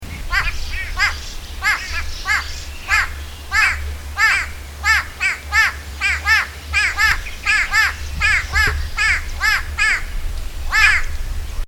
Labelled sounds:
White-bellied Go-away-bird (Crinifer leucogaster)
- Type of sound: call, duet
- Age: adult
- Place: Robert's Camp, Lake Baringo, Kenya
- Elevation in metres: 1000
- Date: 2004-07-29 17:00
- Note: Recorded late afternoon near the camp entrance. Two birds on a fence dueting then ending with a final emphatic synchronised note. Recorded with Sony Minidisc MZ-R700; audio fed via iMic to Mac G4 set for aiff format; normalized; later converted to mp3